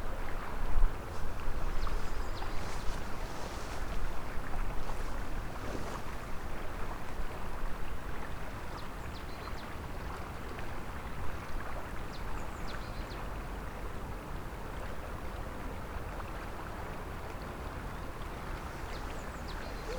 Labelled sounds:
Eurasian Eagle-Owl (Bubo bubo)
- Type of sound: song